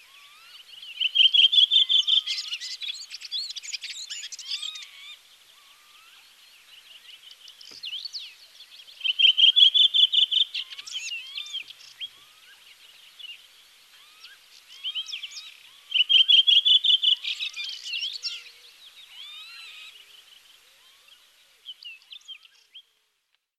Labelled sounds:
Redwing (Turdus iliacus)
- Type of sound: song